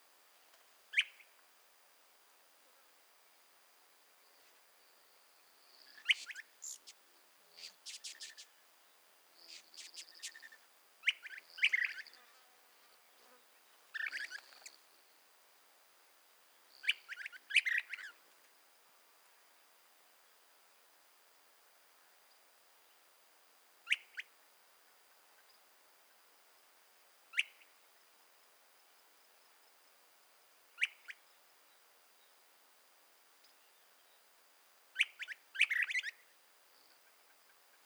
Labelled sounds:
Brown-crested Flycatcher (Myiarchus tyrannulus)
- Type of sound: call